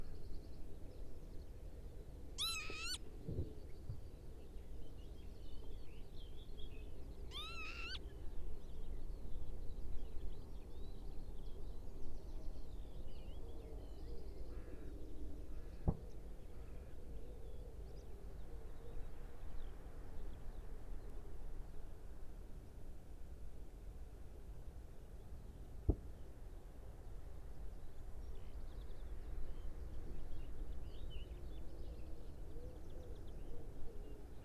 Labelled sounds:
Northern Lapwing (Vanellus vanellus)
- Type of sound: call
- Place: Ryedale District (near West Heslerton), North Yorkshire, England, United Kingdom
- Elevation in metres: 160
- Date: 2016-07-13 06:28